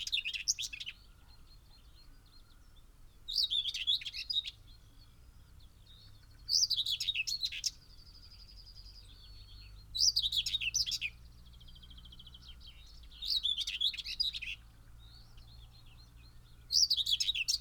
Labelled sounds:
Common Whitethroat (Curruca communis)
- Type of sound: song